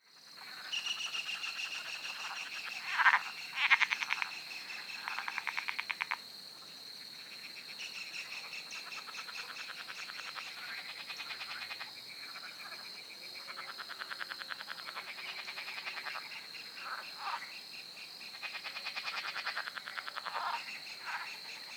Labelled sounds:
White-throated Kingfisher (Halcyon smyrnensis)
- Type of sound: call, flight call
- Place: Yumurtalık Lagünleri Milli Parkı (Halep çamı ormanı), Adana, Turkey
- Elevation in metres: 0
- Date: 2020-12-13 17:35
- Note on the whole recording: Some distant birds calling after sunset. High-pass filtered (1000Hz, 6dB). d100 + clippy em272 stereo